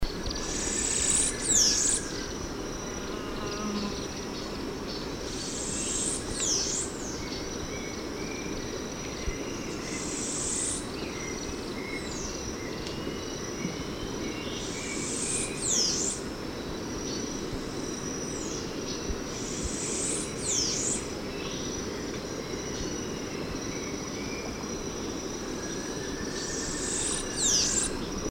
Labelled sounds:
Bananaquit (Coereba flaveola)
- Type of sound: song
- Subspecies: intermedia
- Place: Napo: Estero Ayapata 3.5.km WSW Archidona, Ecuador
- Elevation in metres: 600
- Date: 1991-09-29 06:15